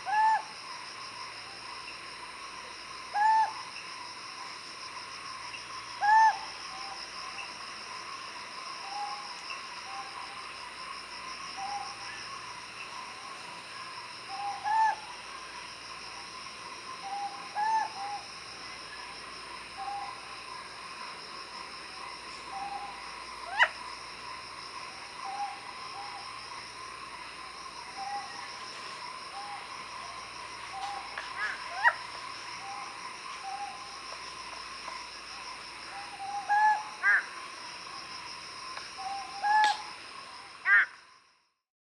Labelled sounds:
Ryukyu Scops Owl (Otus elegans)